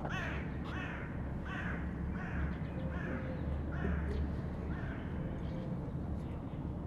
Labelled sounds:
Hooded Crow (Corvus cornix)
- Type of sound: call
- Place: L'vivs'ka city council (near L'viv), Lviv Oblast, Ukraine
- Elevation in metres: 340
- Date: 2024-02-25 07:00